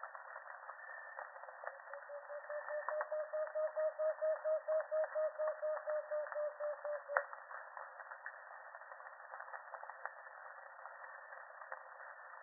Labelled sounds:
Cinnamon Screech Owl (Megascops petersoni)
- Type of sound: song